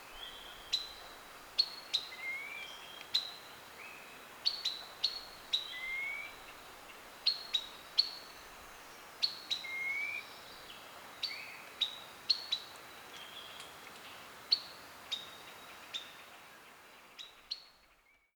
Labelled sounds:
Streaked Wren-Babbler (Gypsophila brevicaudata)
- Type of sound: alarm call